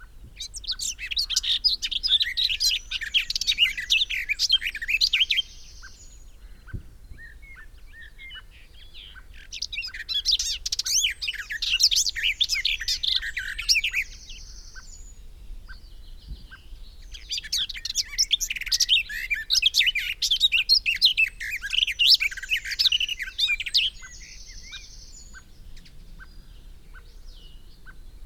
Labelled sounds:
Garden Warbler (Sylvia borin)
- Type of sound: song